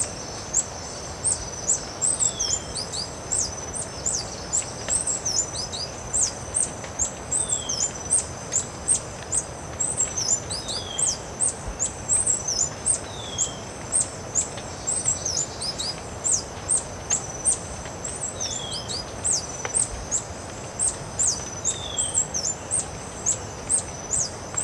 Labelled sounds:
Stripe-throated Hermit (Phaethornis striigularis)
- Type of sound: song